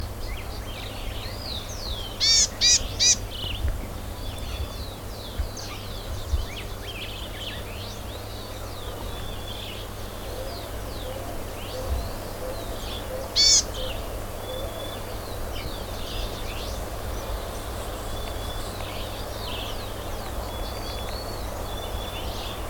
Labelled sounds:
Masked Gnatcatcher (Polioptila dumicola)
- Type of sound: call
- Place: Tambo, Bolivia
- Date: 2003-02-20 14:50
- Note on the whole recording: Perch height 8 m. Distance to mike: 12 m. male foraging calls. Habitat: Dry forest. Ref: BOL01A090